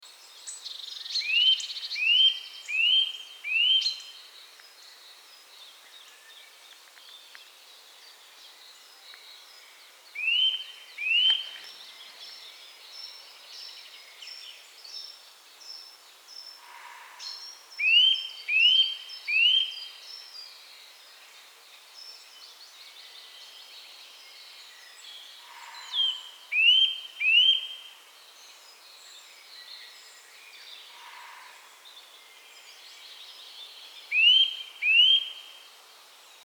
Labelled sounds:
Eurasian Nuthatch (Sitta europaea)
- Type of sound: song
- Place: Dwingelderveld, Drenthe, Netherlands
- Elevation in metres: 5
- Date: 2009-04-13